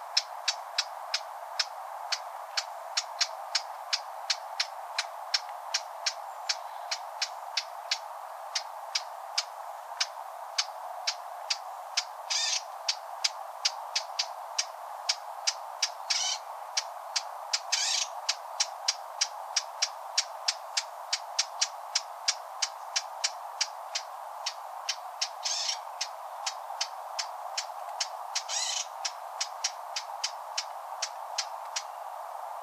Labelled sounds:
Eurasian Blackcap (Sylvia atricapilla)